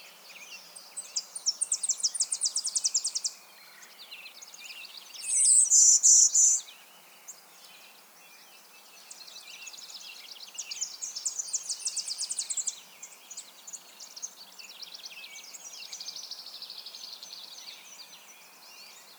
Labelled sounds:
Golden-winged Warbler (Vermivora chrysoptera)
- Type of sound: song